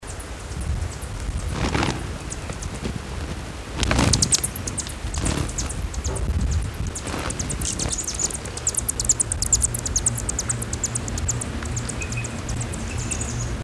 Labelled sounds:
Collared Inca (Coeligena torquata)
- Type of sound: call
- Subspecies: torquata
- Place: Zamora-Chinchipe: Reserva Tapichalaca, Ecuador
- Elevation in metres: 2450
- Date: 2003-02-06 13:00